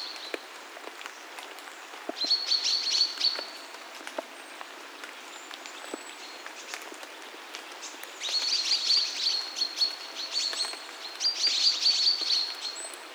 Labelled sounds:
Common Chaffinch (Fringilla coelebs)
- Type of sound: alarm call